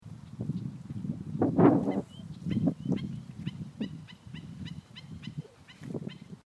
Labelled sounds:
Black-necked Stilt (Himantopus mexicanus)
- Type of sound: alarm call, call
- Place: San Diego, San Diego County, California, United States
- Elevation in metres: 100
- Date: 2015-07-12 17:00
- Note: There were two Stilts on the muddy shore of the southern bay, and only after I came too close did they make their alarm calls and promptly fly towards the eastern bay where there were many more Stilts present